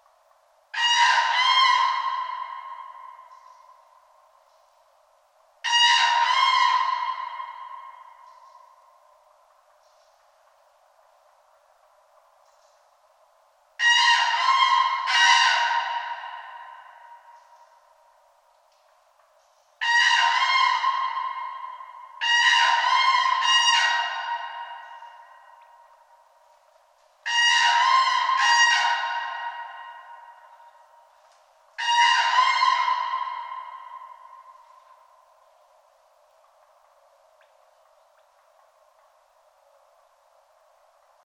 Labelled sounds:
Common Crane (Grus grus)
- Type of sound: call